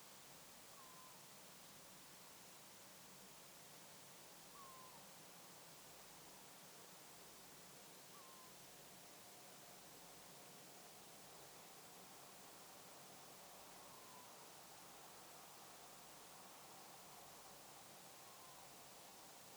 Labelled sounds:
Eurasian Bittern (Botaurus stellaris)
- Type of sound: nocturnal flight call